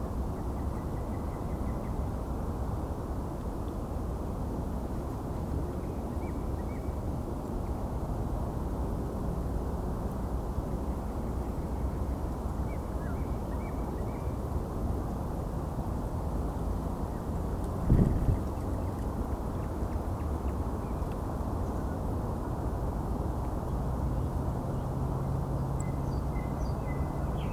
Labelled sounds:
Thrush Nightingale (Luscinia luscinia)
- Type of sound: song